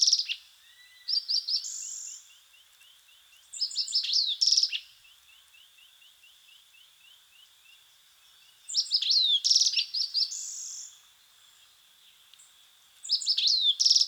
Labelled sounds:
Yellow-eyed Junco (Junco phaeonotus)